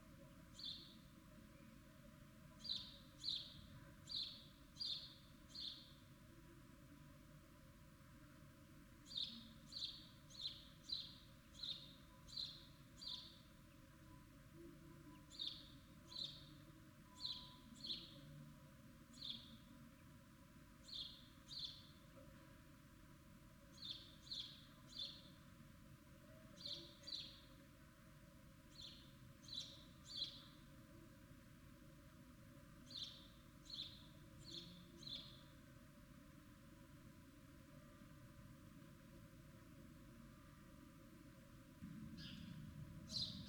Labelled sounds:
House Sparrow (Passer domesticus)